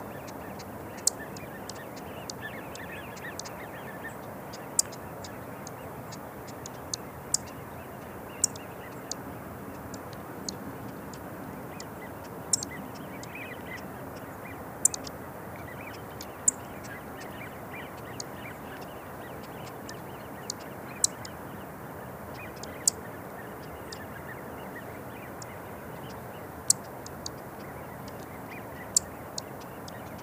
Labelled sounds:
Savannah Sparrow (Passerculus sandwichensis)
- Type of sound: call